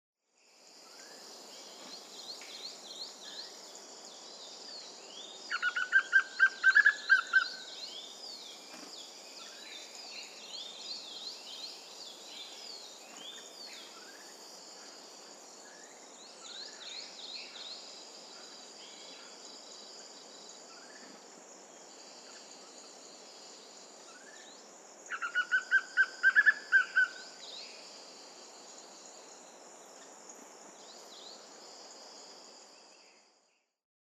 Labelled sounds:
Wing-barred Piprites (Piprites chloris)
- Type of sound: song
- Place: Paraibuna, São Paulo, Brazil
- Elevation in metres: 800
- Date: 2014-12-14 11:00